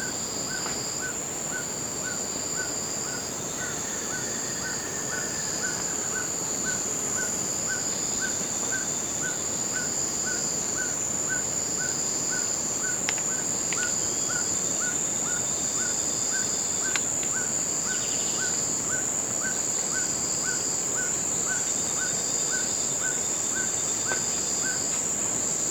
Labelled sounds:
Black Bushbird (Neoctantes niger)
- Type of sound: song